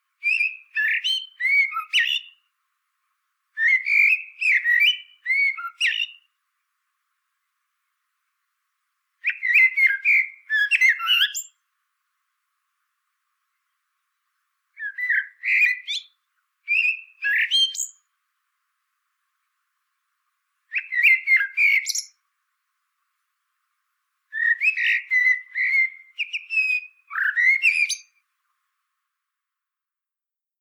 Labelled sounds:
Common Blackbird (Turdus merula)
- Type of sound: song